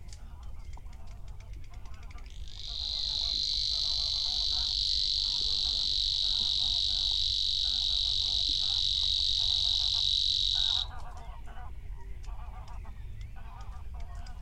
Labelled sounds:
Savi's Warbler (Locustella luscinioides)
- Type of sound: song